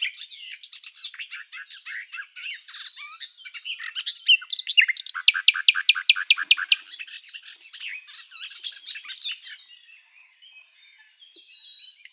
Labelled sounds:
Melodious Warbler (Hippolais polyglotta)
- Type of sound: song